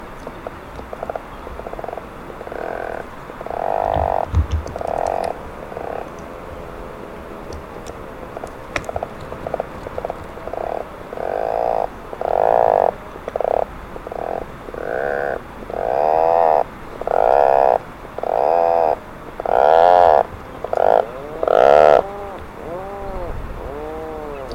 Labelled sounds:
Atlantic Puffin (Fratercula arctica)
- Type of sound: call
- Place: Skellig Michael, County Kerry, Ireland
- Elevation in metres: 100
- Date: 2021-07-26 22:00